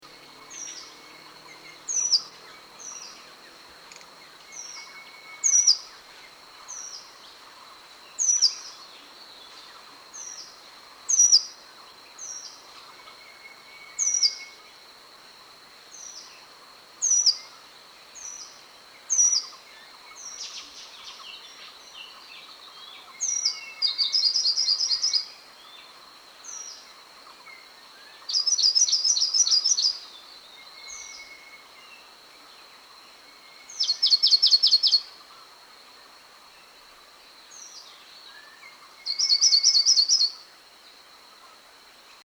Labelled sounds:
Grey-cheeked Warbler (Phylloscopus poliogenys)
- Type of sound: song
- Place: Vietnam Ta Nung Valley, Vietnam
- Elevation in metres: 1400